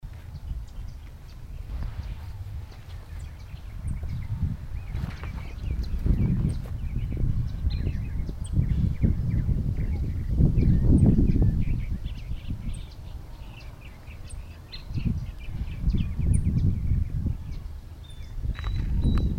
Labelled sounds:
Scissor-tailed Flycatcher (Tyrannus forficatus)
- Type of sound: call
- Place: Salinero La Ostia, El Hato, Honduras
- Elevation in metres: 10
- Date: 2015-11-26 09:00